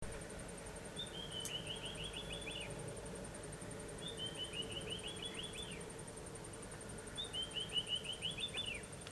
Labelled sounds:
White-browed Scrub Robin (Cercotrichas leucophrys)
- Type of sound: call, song
- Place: Kruger Park (near Kruger National Park), Mopani, Limpopo, South Africa
- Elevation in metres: 420
- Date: 2018-11-30 12:00